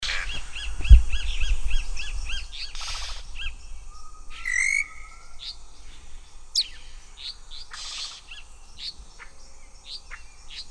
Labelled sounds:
Yellow-rumped Cacique (Cacicus cela)
- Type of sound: call, song
- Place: Explorer's Inn Tambopata, Madre de Dios, Peru
- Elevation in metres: 220
- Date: 2010-12-13 06:30